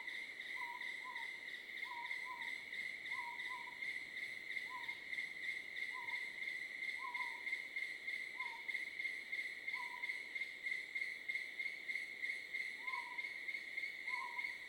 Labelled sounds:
Sao Tome Scops Owl (Otus hartlaubi)